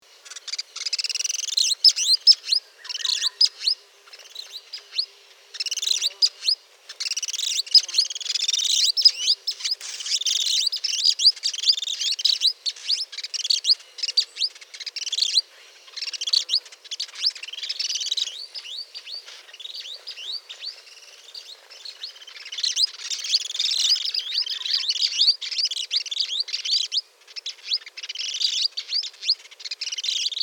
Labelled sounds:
White-throated Jacamar (Brachygalba albogularis)
- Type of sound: call, song
- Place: Oceania, Madre de Dios, Peru
- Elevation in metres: 250
- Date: 2009-10-29 11:00
- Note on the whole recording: chattering calls from when what I think was two groups, totaling five birds, flew into the same tree. Clearest song is at 40s